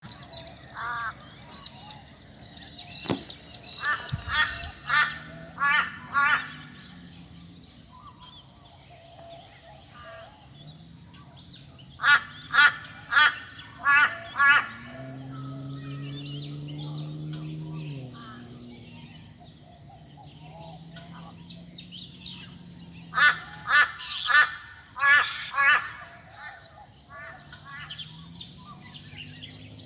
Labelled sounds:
Torresian Crow (Corvus orru)
- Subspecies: cecilae
- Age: adult
- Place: Muirhead, City of Darwin, Northern Territory, Australia
- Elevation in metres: 20
- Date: 2022-08-28 06:16